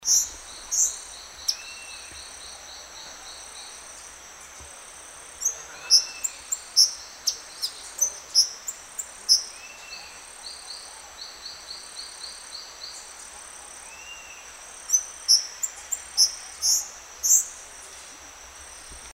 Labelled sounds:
Scaly-breasted Hummingbird (Phaeochroa cuvierii)
- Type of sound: song
- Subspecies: maculicauda
- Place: Las Esquinas Rainforest Lodge, Puntarenas, Costa Rica
- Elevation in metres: 150
- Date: 2012-07-04